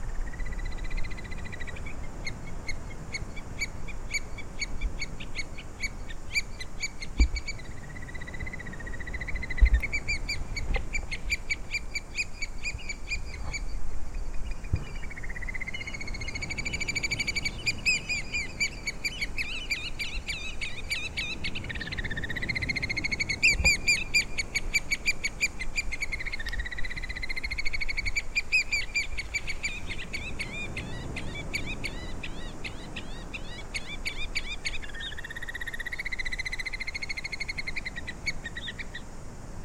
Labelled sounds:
Variable Oystercatcher (Haematopus unicolor)
- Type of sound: song